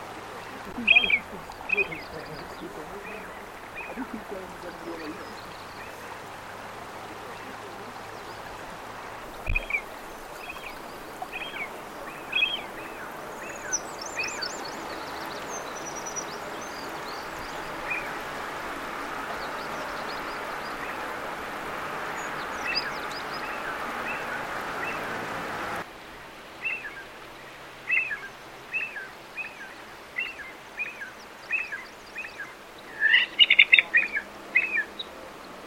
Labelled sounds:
Snow Partridge (Lerwa lerwa)
- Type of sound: call
- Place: Balang Shan Pass, Sichuan, China
- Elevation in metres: 4500
- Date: 2015-06-05 09:30